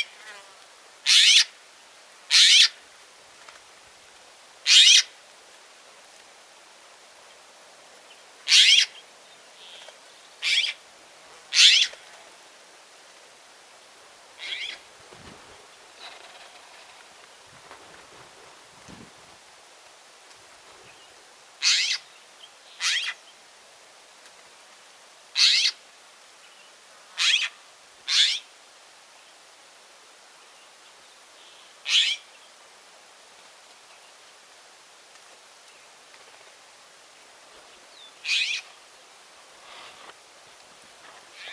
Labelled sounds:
Woodhouse's Scrub Jay (Aphelocoma woodhouseii)
- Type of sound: call